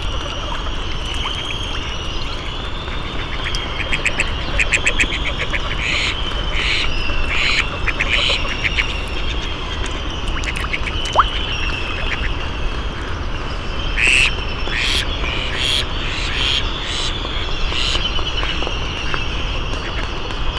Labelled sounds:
Laysan Duck (Anas laysanensis)
- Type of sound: call